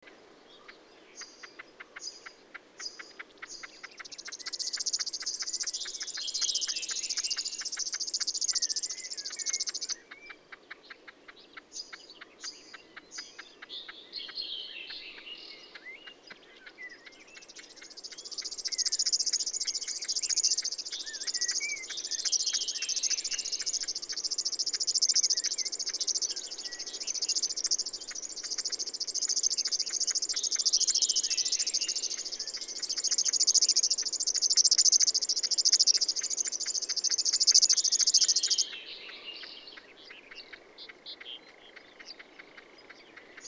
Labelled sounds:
River Warbler (Locustella fluviatilis)
- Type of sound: song
- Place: Kakheti, Georgia
- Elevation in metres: 750
- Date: 2009-05-23 18:00